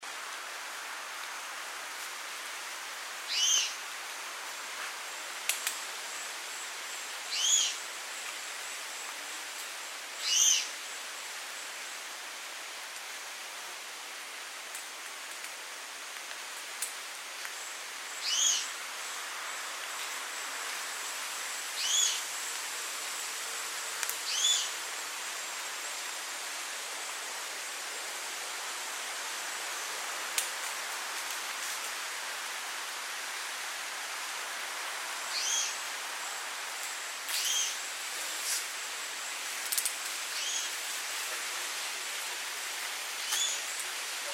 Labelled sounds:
Zimmer's Flatbill (Tolmomyias assimilis)
- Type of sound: call
- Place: Presidente Figueiredo, Presidente Figueiredo, Amazonas, Brazil
- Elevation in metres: 110
- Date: 2015-09-08 10:30
- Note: Natural vocalizations from a bird about 5m up in low stature campinarana by blackwater creek. Simultaneously being recorded by Bret Whitney